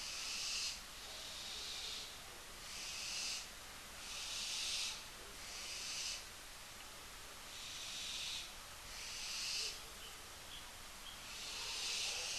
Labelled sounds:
Western Barn Owl (Tyto alba)
- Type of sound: begging call